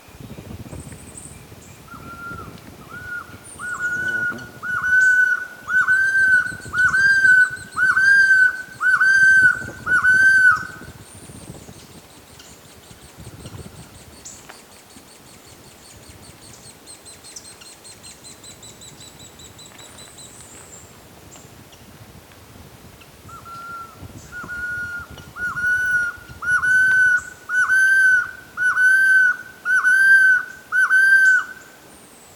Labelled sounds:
Golden-headed Quetzal (Pharomachrus auriceps)
- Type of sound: song
- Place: Guayabetal, Cundinamarca, Colombia
- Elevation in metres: 2300
- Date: 2021-12-07 08:00